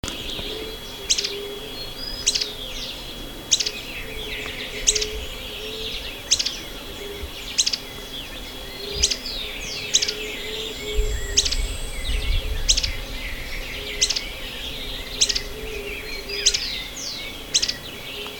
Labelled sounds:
White-throated Tyrannulet (Mecocerculus leucophrys)
- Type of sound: dawn song
- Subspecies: leucophrys
- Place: Salta: Gallinato, 1370 m, Argentina
- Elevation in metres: 1370
- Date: 2022-12-31 06:28
- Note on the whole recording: Id. J.I.Areta